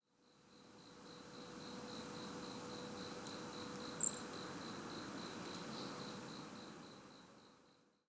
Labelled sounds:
Pale Thrush (Turdus pallidus)
- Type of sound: call, nocturnal flight call
- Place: Tianlin Community, Shanghai, China
- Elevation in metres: 10
- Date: 2022-11-12 03:53